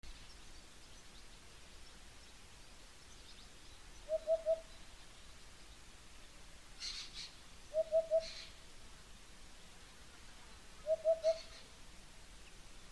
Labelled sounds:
Eurasian Hoopoe (Upupa epops)
- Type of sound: song
- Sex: male
- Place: la lantejuela, sevilla, andalucía, Spain
- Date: 2016-03-17
- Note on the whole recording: Algunas abubillas que habitan en un cortijo donde cría una colonia de cernícalos primilla. Estas edificaciones semiderrumbadas están rodeadas de un mosaico de olivar, barbecho y cultivos de cereal